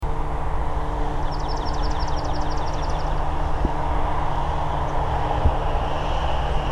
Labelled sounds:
Swamp Sparrow (Melospiza georgiana)
- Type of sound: song
- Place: Wood Buffalo (near Fort McMurray), Division No. 16, Alberta, Canada
- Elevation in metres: 260
- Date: 2013-06-24 05:00